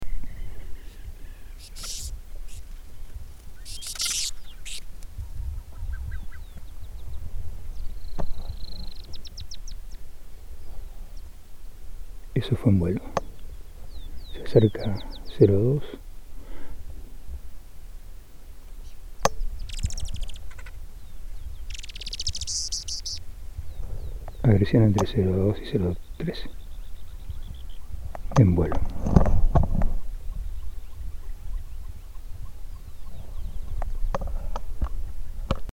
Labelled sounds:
Buff-winged Cinclodes (Cinclodes fuscus)
- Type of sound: call
- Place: Reserva 25 de Mayo (El Calafate), Santa Cruz, Argentina
- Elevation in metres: 800
- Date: 2016-12-10 00:00
- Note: López-Lanús (2019) Buff-winged Cinclodes. BLL491/28 (TAD)